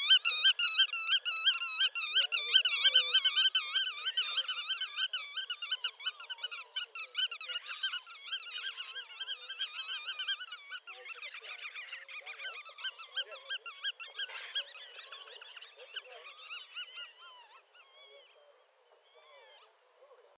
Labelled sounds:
Black-tailed Godwit (Limosa limosa)
- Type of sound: flight call